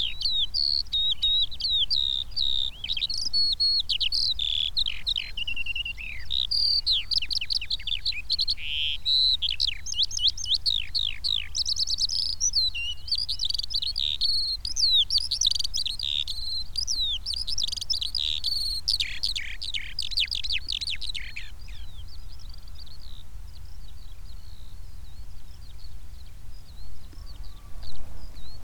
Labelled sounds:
Eurasian Skylark (Alauda arvensis)
- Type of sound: song